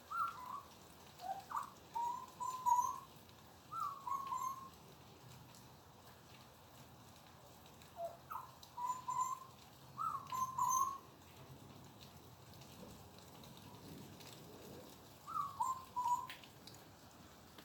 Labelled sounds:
Grey Butcherbird (Cracticus torquatus)